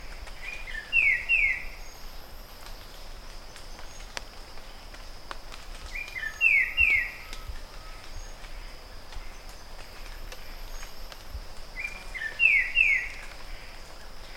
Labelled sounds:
Slate-colored Grosbeak (Saltator grossus)
- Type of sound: song
- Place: Canaã dos Carajás, State of Pará, Brazil
- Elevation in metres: 600
- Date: 2022-03-18 07:00